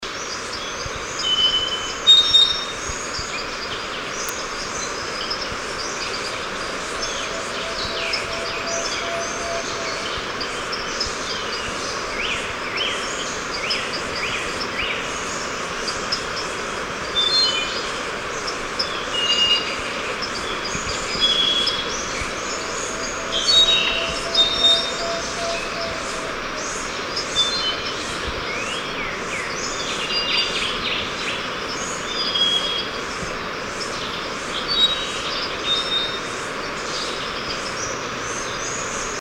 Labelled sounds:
Andean Solitaire (Myadestes ralloides)
- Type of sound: song
- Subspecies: plumbeiceps
- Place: El Oro: Reserva Buenaventura 9 km WNW Piñas, Ecuador
- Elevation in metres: 900
- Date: 1991-04-16